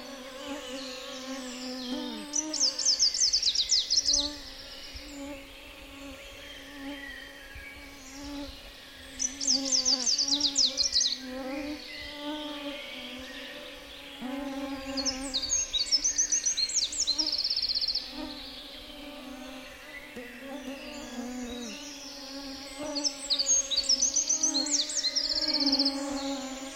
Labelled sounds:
Greenish Warbler (Phylloscopus trochiloides)
- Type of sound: song